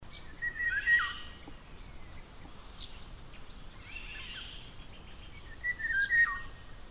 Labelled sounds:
Eurasian Golden Oriole (Oriolus oriolus)
- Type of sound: song
- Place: forest patch near Aerodromo de Alfés, Lleida, Catalunya, Spain
- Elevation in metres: 195
- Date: 2012-05-28 13:22
- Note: Male bird singing from tree (not seen). The bird was seen flying between trees every now and then, but would not show itself while in a tree